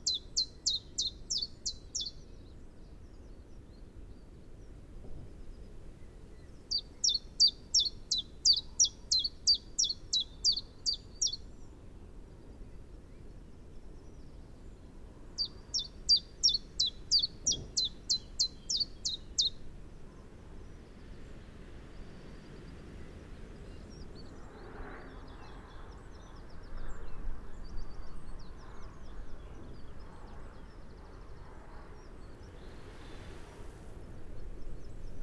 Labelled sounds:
Common Chiffchaff (Phylloscopus collybita)
- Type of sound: song